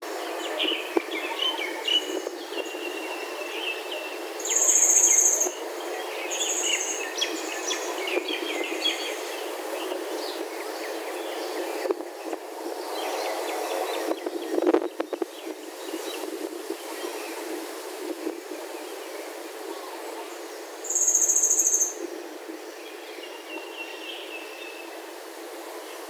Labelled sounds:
Red Fody (Foudia madagascariensis)
- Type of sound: call, song
- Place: Port Louis, Port Louis, Port Louis, Mauritius
- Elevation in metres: 280
- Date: 2014-10-16 11:00